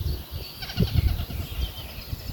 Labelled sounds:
Hen Harrier (Circus cyaneus)
- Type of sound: alarm call
- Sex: male
- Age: adult
- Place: Arrondissement de Saint-Jean-d'Angély (near Saint-Félix), Charente-Maritime, Nouvelle-Aquitaine, France
- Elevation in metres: 80
- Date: 2022-06-08 10:00
- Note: Enregistré par Nicolas Coron